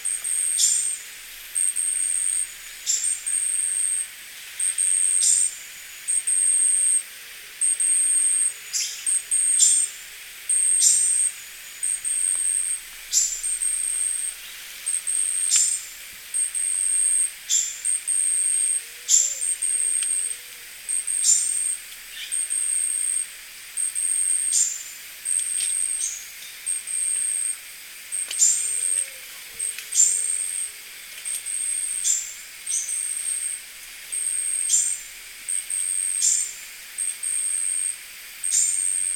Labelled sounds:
Orange-breasted Fig Parrot (Cyclopsitta gulielmitertii)
- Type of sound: call